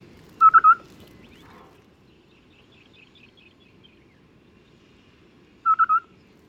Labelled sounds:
Streak-breasted Scimitar Babbler (Pomatorhinus ruficollis)
- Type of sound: song
- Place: Tai Mo Shan, Tsuen Wan District, New Territories, Hong Kong SAR, China
- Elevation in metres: 600
- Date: 2014-04-17 11:30
- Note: Same bird as in XC235359, this time after playback